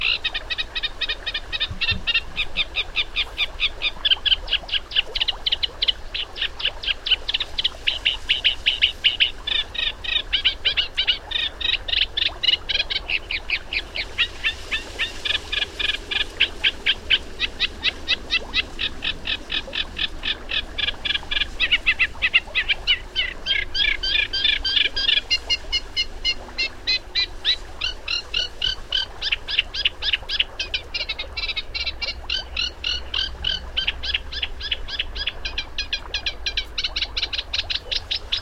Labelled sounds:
Eurasian Reed Warbler (Acrocephalus scirpaceus)
- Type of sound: song, water in BG
- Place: Frossay, Loire-Atlantique, Pays de la Loire, France
- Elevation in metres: 0
- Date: 2017-06-04 08:30